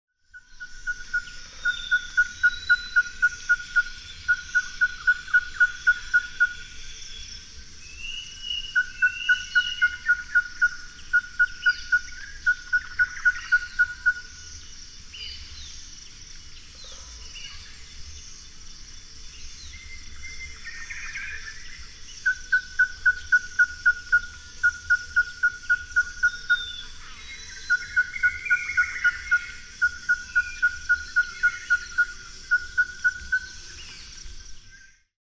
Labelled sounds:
Yellow-throated Tinkerbird (Pogoniulus subsulphureus)